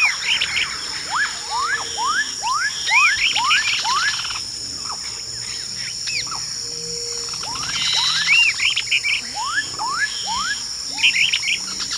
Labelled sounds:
Large Elaenia (Elaenia spectabilis)
- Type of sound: song